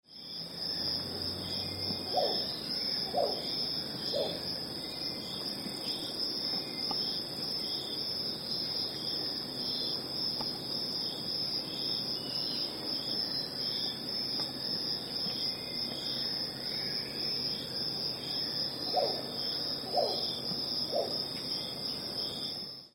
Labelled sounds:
Mottled Owl (Strix virgata)
- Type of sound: song
- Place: Guatemala Los Tarrales, Guatemala
- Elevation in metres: 800
- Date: 2011-04-17 05:00